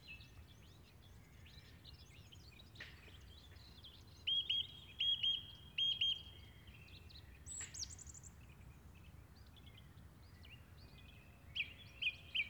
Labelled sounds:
Song Thrush (Turdus philomelos)
- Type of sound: song